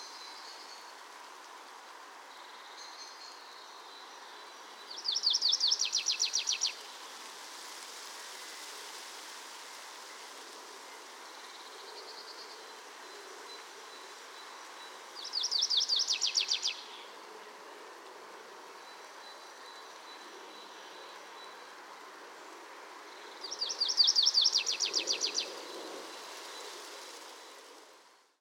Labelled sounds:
Tree Pipit (Anthus trivialis)
- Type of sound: song